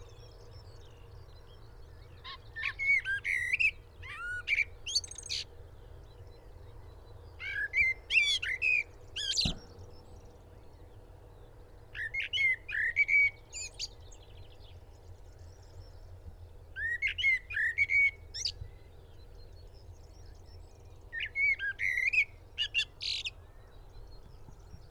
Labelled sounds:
Common Blackbird (Turdus merula)
- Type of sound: song